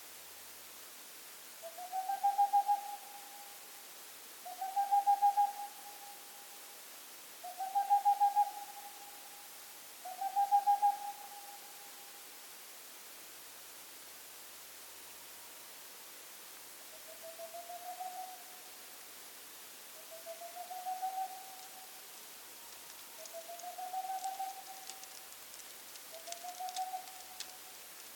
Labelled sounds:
Boreal Owl (Aegolius funereus)
- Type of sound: song